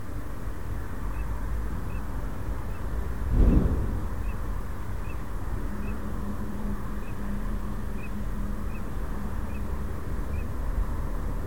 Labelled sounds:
Eurasian Teal (Anas crecca)
- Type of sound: flight call, nocturnal flight call
- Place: Great Britain (near Hunmanby), North Yorkshire, England, United Kingdom
- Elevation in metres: 60
- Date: 2021-03-20 19:10